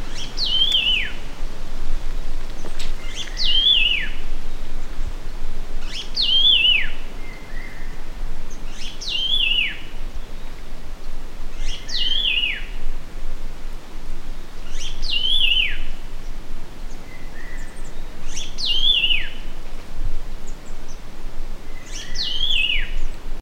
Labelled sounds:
Scaly Laughingthrush (Trochalopteron subunicolor)
- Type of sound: call